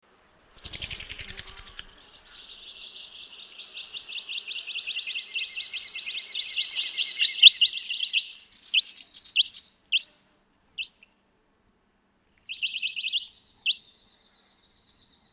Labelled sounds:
Mulga Parrot (Psephotellus varius)
- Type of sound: call
- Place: Binya State Forest--Wattle Dam, New South Wales, Australia
- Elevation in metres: 180
- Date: 2016-01-12 19:40
- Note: Calls from a small flock of birds flying through short, dry woodland and near a small pond